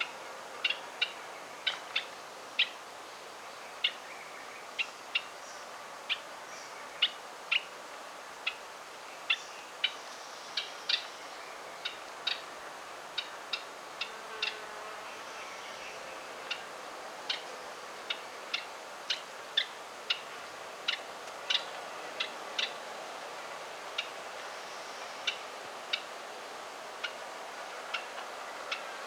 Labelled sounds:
Radde's Warbler (Phylloscopus schwarzi)
- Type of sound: call